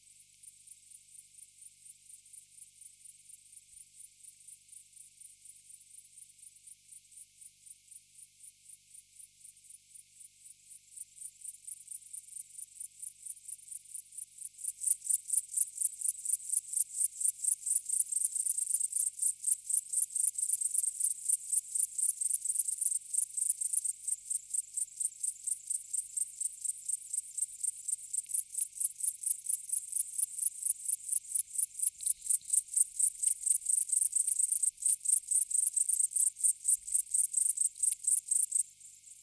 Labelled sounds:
Lucas' Dark Bush-cricket (Pholidoptera lucasi)
- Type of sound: calling song